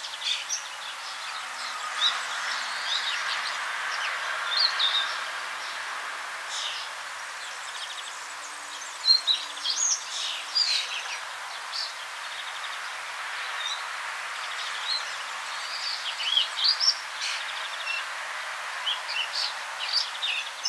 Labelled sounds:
Common Redstart (Phoenicurus phoenicurus)
- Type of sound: song
- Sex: male
- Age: juvenile
- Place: Zawada, powiat opolski, woj. opolskie, Poland
- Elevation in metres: 160
- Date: 2023-07-07 05:11
- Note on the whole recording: Juvenile male singing in the same location as on July 17th and August 1st